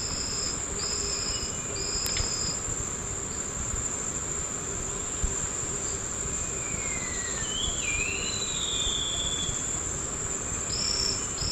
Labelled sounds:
Pacific Flatbill (Rhynchocyclus pacificus)
- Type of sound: song